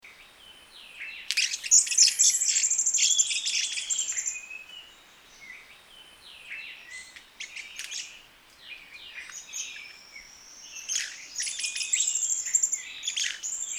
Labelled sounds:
Roraiman Flycatcher (Myiophobus roraimae)
- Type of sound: song
- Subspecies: rufipennis
- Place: Tepui Trail, Cabañas Yankuam, Zamora-Chinchipe, Ecuador
- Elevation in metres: 1800
- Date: 2013-01-30 06:20
- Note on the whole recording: natural vocalization; song at dawn from one of five birds audible from this location. At this point (somewhat lighter than in XC121084) this individual was vocalizing much more consistently than earlier, though the others were still only occasionally singing. I think this bird may have interacted with another not long before I made this recording